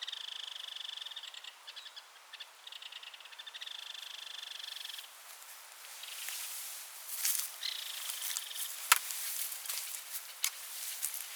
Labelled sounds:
Belted Kingfisher (Megaceryle alcyon)